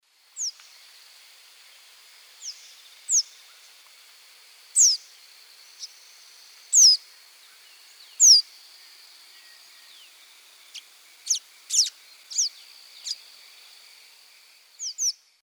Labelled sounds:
Blue-and-white Swallow (Pygochelidon cyanoleuca)
- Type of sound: flight call
- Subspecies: cyanoleuca
- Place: Napo: 'Cabañas San Isidro', 1-2 km SW Cosanga, Ecuador
- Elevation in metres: 2050